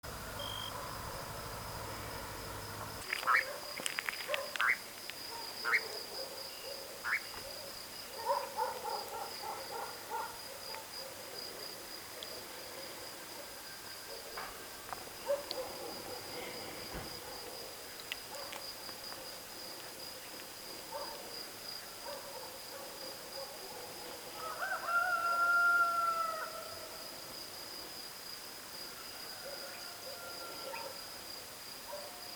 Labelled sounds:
European Nightjar (Caprimulgus europaeus)
- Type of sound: call
- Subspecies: meridionalis
- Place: Abchasia, Pizunda, Georgia
- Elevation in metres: 80
- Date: 2014-08-22 06:00